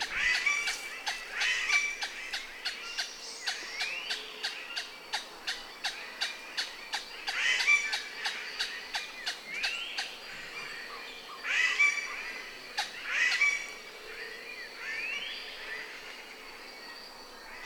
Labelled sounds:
Mexican Cacique (Cassiculus melanicterus)
- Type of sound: call